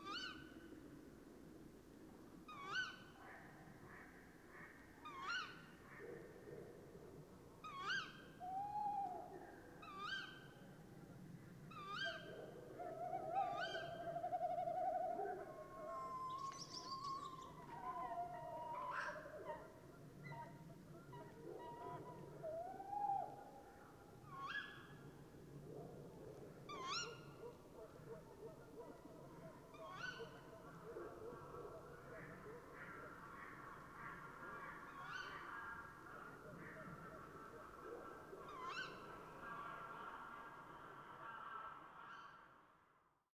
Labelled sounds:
Tawny Owl (Strix aluco)